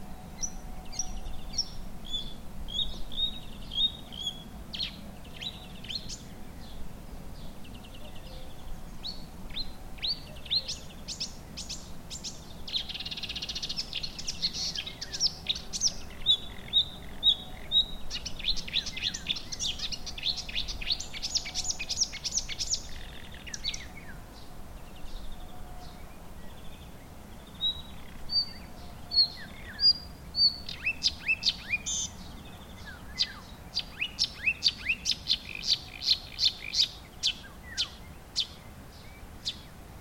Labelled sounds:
Marsh Warbler (Acrocephalus palustris)
- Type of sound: imitation, song
- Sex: male
- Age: adult
- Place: Drégelypalánk, Levice, Nitriansky kraj, Hungary
- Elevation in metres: 130
- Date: 2016-06-11 06:25
- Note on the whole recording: A click has been cut out at 78 seconds. The Marsh Warbler was singing in the weedy vegetation along the river Ipoly. Mimicry includes Common Nightingale, Eurasian Tree Sparrow, Goldfinch, Blackbird